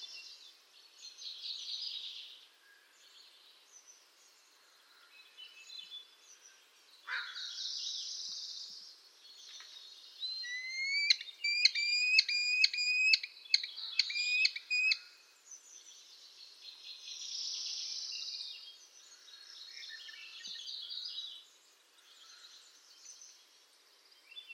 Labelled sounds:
Merlin (Falco columbarius)
- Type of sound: call